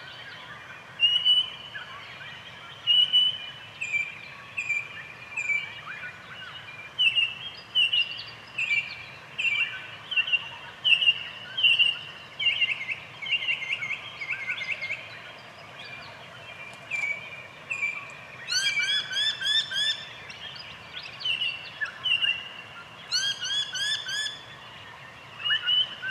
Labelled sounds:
Noisy Miner (Manorina melanocephala)
- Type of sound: dawn song